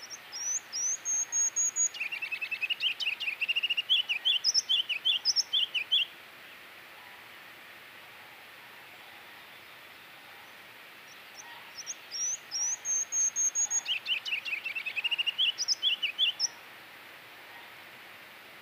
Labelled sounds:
Ruby-crowned Kinglet (Corthylio calendula)
- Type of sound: song